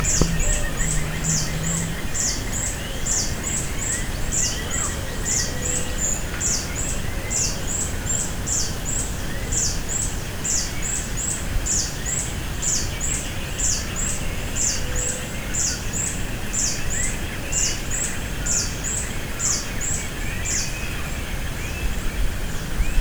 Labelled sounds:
Buff-bellied Hermit (Phaethornis subochraceus)
- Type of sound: alarm call, call
- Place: Mata Cachorro, Pantanal, State of Mato Grosso do Sul, Brazil
- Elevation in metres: 100
- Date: 2019-09-21 05:52
- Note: I was lying in a tent, motionless, listening to the morning sounds of the Pantanal jungle. I'm looking for the dominant bird in the foreground